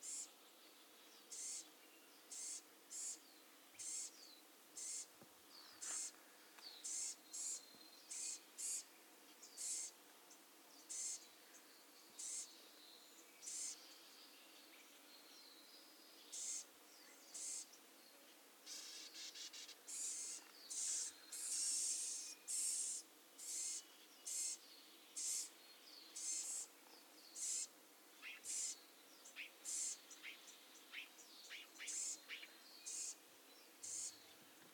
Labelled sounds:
Black-tailed Gnatcatcher (Polioptila melanura)